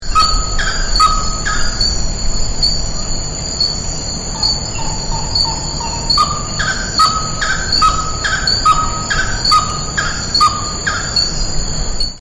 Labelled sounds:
Grey-cowled Wood Rail (Aramides cajaneus)
- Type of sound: song
- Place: Praia de Tanguá-Angra dos Reis, Brazil
- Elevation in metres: 0
- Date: 2005-10-01 18:00
- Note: bird singing near the beach